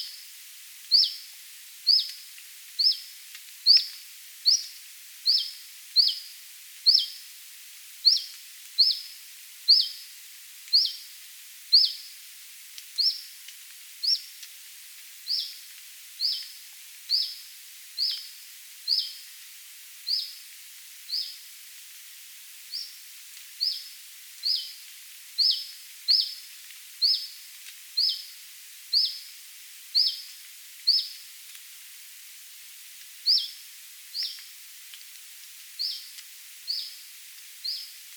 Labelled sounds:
Common Chiffchaff (Phylloscopus collybita)
- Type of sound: call